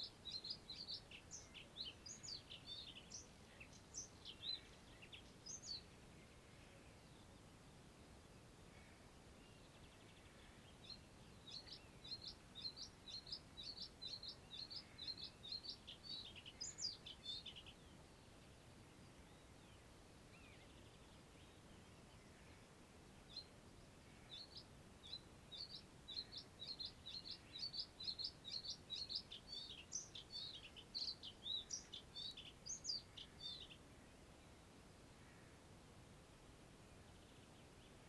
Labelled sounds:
Bluethroat (Luscinia svecica)
- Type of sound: song